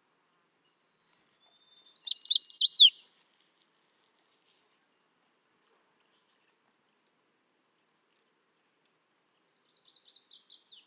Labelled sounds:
Magnolia Warbler (Setophaga magnolia)
- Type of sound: song